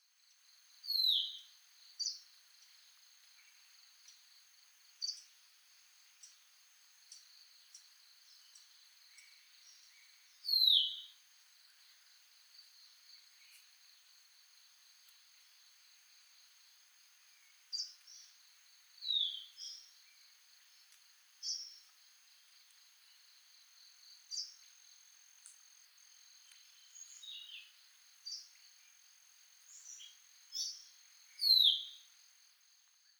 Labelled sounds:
Buff-breasted Babbler (Pellorneum tickelli)
- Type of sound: song
- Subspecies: fulvum
- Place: Tad Leuk, Phou Khao Khouay, Bolikhamsai, Laos
- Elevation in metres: 260
- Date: 2020-11-02 07:00